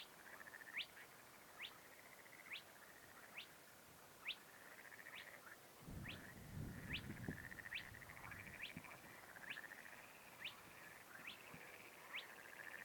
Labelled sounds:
Spotted Crake (Porzana porzana)
- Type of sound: song